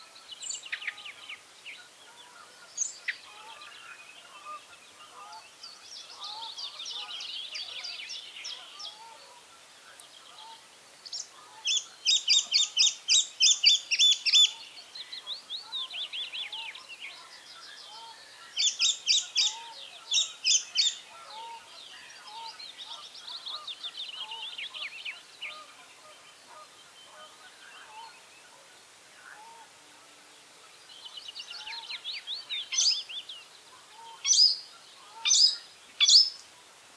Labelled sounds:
Icterine Warbler (Hippolais icterina)
- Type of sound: song